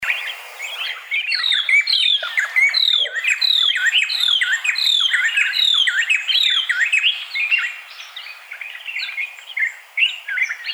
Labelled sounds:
White-browed Robin-Chat (Cossypha heuglini)
- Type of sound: song
- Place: Babati, Arusha, Tanzania
- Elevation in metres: 950
- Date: 2011-11-19 06:08